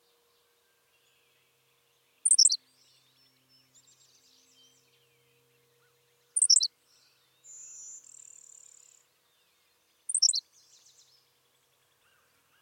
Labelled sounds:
Henslow's Sparrow (Centronyx henslowii)
- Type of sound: song